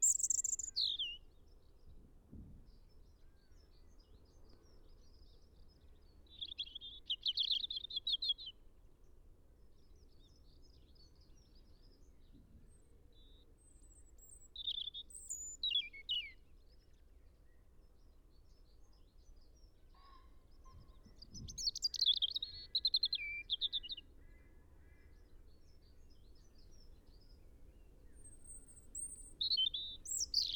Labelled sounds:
European Robin (Erithacus rubecula)
- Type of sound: song
- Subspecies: melophilus
- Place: Ryedale District (near West Lutton), North Yorkshire, England, United Kingdom
- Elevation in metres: 90
- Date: 2018-04-06 05:54